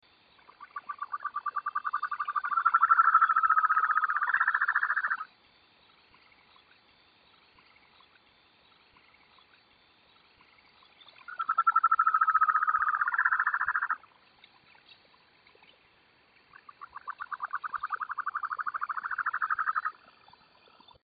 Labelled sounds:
Amazonian Antshrike (Thamnophilus amazonicus)
- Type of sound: song
- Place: Estrada para comunidade Menino Jesus, Brazil
- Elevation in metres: 30
- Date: 2014-02-14 11:00